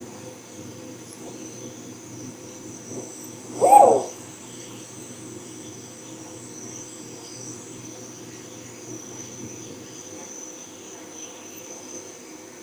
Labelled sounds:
Black-banded Owl (Strix huhula)
- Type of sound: song
- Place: Entre Rios, Florencia-Caquetá, Colombia
- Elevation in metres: 360
- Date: 2015-03-17 00:30
- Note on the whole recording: Posada en un poste de energía en area urbana muy cercana a bosque húmedo